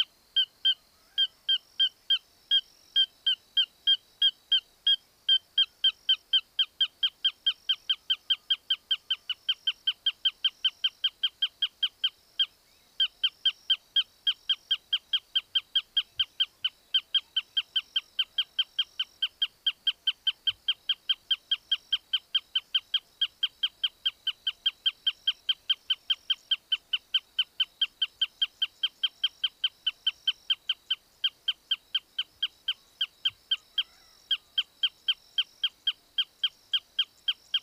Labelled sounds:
Madagascar Flufftail (Sarothrura insularis)
- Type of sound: call